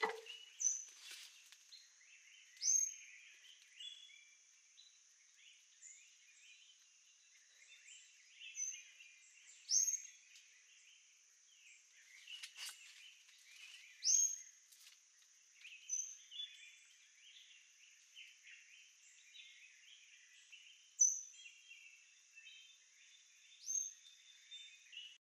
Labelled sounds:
Yellowish Flycatcher (Empidonax flavescens)
- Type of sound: call